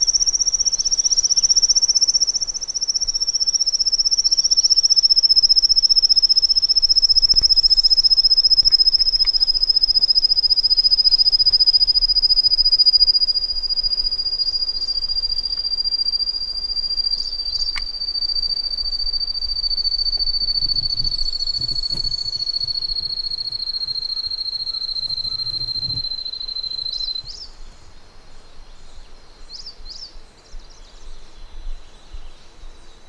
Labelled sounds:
Yellow-bellied Bush Warbler (Horornis acanthizoides)
- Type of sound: song